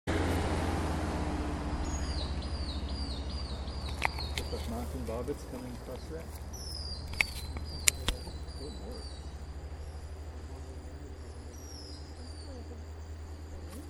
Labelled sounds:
Long-tailed Broadbill (Psarisomus dalhousiae)
- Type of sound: song
- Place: Rafflesia Information Centre, Crocker Range, Sabah, Borneo, Malaysia
- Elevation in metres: 1200
- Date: 2009-06-28 07:13
- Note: Along road. Keith and his darn barbet wrecked the recording!